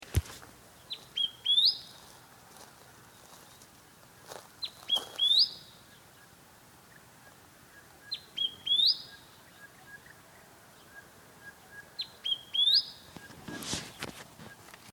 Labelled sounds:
Southern Scrub Robin (Drymodes brunneopygia)
- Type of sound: song
- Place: Brookfield Conservation Park, SA, Australia
- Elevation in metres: 80
- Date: 2012-12-23 07:00
- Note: Bird recorded using Ipod, excellent recording conditions with bird within 2m